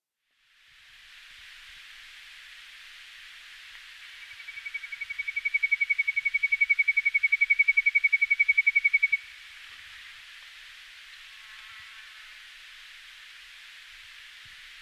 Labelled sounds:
Darwin's Nothura (Nothura darwinii)
- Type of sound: song
- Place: Lampa area, Puno, Peru
- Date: 2009-08-03 10:00
- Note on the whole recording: ID certainty 100%. (Archiv. tape 548 side A track 7 seq. A)